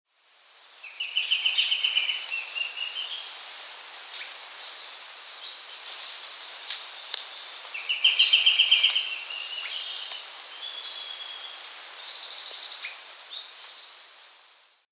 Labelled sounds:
Dusky Antbird (Cercomacroides tyrannina)
- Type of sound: song
- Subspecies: crepera
- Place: Bocana de Puriscal, San José, Costa Rica
- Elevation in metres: 650
- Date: 2016-12-01 08:30
- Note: 2 birds calling naturally while foraging